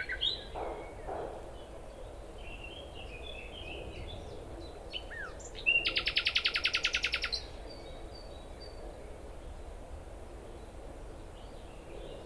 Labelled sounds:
Common Nightingale (Luscinia megarhynchos)
- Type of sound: song